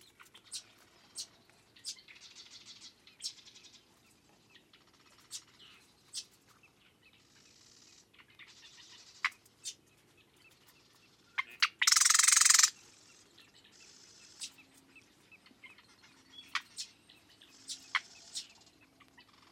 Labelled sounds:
Marsh Wren (Cistothorus palustris)
- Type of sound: song